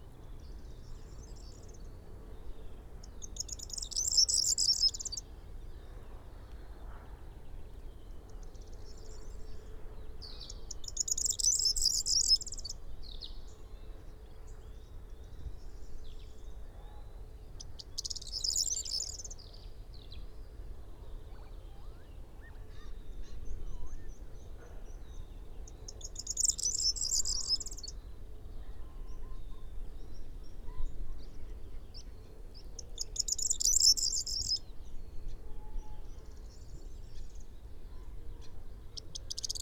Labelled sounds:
Corn Bunting (Emberiza calandra)
- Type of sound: song